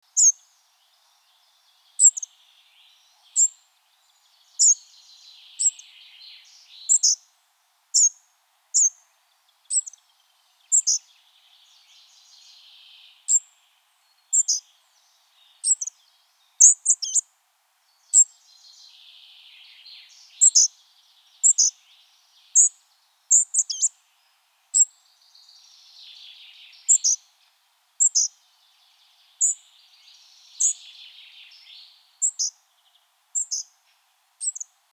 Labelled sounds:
Spotted Flycatcher (Muscicapa striata)
- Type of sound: song
- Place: Forêt de Fontainebleau (near Fontainebleau), Seine-et-Marne, Île-de-France, France
- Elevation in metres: 140
- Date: 2013-05-27 09:30